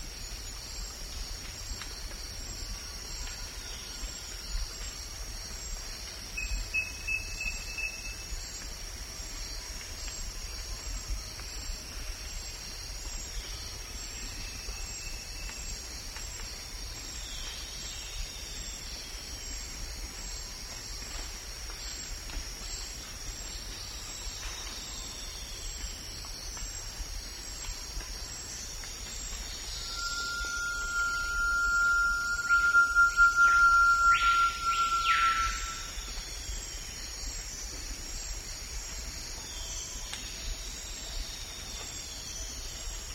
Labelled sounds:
Brazilian Tinamou (Crypturellus strigulosus)
- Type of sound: song